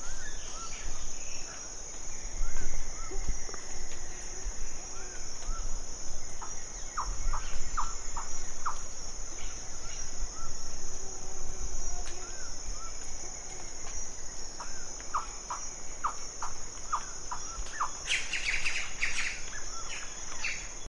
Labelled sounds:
Manu Antbird (Cercomacra manu)
- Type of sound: song